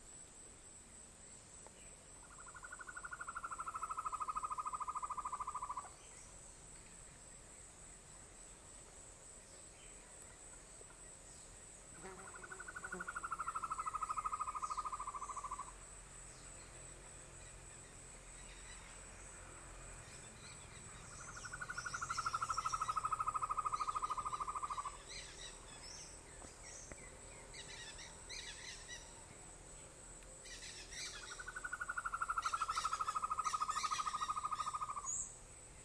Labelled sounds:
Masked Antpitta (Hylopezus auricularis)
- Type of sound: song
- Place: Puerto Hamburgo, Riberalta, Beni, Bolivia
- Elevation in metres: 155
- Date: 2011-09-16 16:24
- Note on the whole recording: Individual #5. After playback. Distance to mic. 5m, seen perched 1m above ground